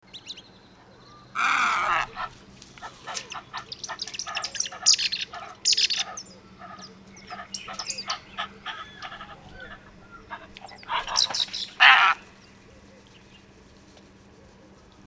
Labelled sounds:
Little Egret (Egretta garzetta)
- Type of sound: call
- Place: Lake Awassa, Ethiopia
- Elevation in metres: 1700
- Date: 2015-01-09 06:30